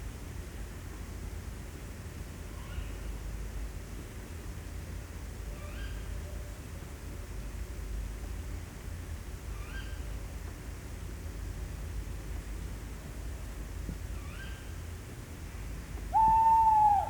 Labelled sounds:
Tawny Owl (Strix aluco)